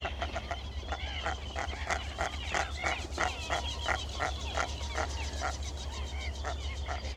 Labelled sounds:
Common Merganser (Mergus merganser)
- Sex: female, male
- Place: Holmögadd, Västerbottens län, Sweden
- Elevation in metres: 0
- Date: 2019-05-19 07:30